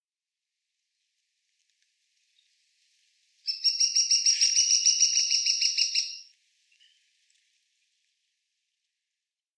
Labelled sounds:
Lesser Spotted Woodpecker (Dryobates minor)
- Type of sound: song
- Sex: male
- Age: adult
- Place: Bocchigliero, Province of Cosenza, Calabria, Italy
- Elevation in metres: 900
- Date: 2022-03-14 11:39